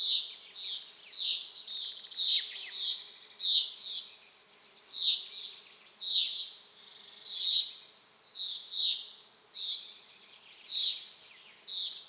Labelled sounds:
Common Chaffinch (Fringilla coelebs)
- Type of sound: call